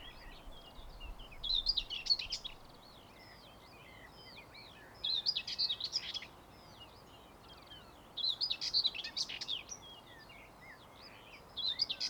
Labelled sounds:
Common Whitethroat (Curruca communis)
- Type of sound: song